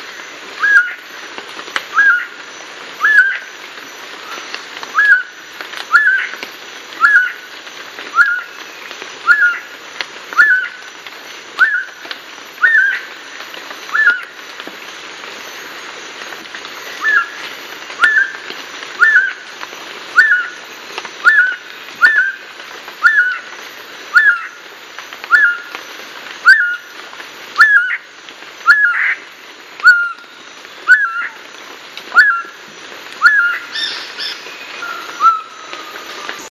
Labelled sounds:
Papuan Babbler (Garritornis isidorei)